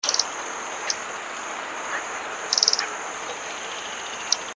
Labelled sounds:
Red-breasted Flycatcher (Ficedula parva)
- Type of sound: call
- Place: Sultanpur Bird Sanctuary, India
- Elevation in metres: 220
- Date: 2012-11-02 11:30
- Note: Seen calling in thick tangled vegetation next to the trail